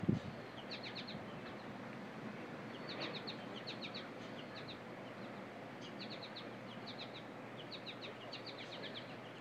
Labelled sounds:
American Goldfinch (Spinus tristis)
- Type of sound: call
- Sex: male
- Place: Falmouth, Barnstable, Massachusetts, United States
- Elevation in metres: 10
- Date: 2013-05-01 12:00
- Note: American Goldfinch male calling while hopping from branch to branch in a tree